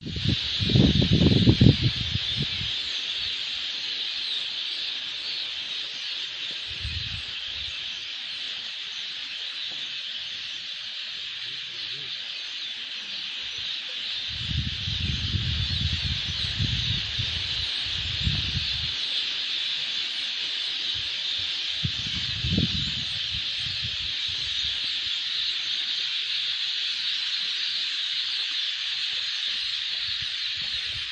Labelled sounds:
Red-billed Quelea (Quelea quelea)
- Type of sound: song
- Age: adult
- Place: kilima safari camp, amboseli, Kenya
- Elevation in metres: 1100
- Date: 2020-11-06 13:21
- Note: hundreds of birds on top of acacia trees singing